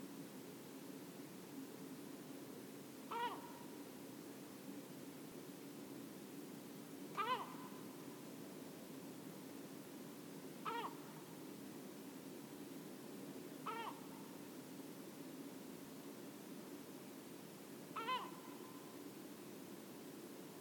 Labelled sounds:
Lesser Black-backed Gull (Larus fuscus)
- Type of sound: flight call, nocturnal flight call
- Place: Goeree-Overflakkee (near Ooltgensplaat), Goeree-Overflakkee, Zuid-Holland, Netherlands
- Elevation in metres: 0
- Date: 2021-05-01 02:08